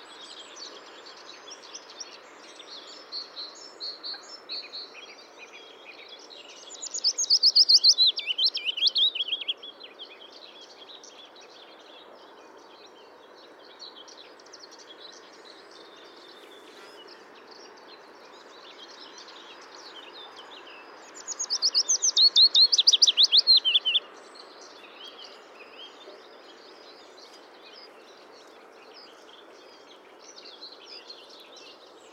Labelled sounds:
Willow Warbler (Phylloscopus trochilus)
- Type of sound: song